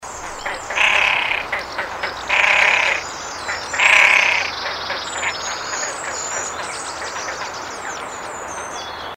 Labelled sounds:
Great Crested Grebe (Podiceps cristatus)
- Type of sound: call
- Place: Linlithgow Loch, West Lothian, Scotland, United Kingdom
- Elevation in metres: 50
- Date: 2013-05-10 08:00
- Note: From a pair exchanging nesting material at the edge of the reeds